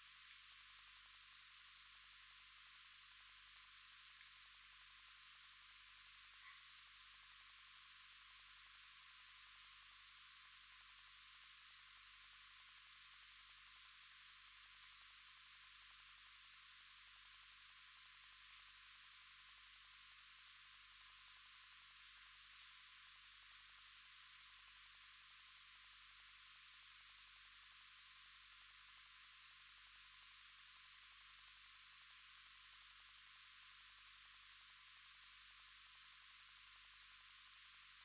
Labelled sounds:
Uromenus maroccanus
- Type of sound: calling song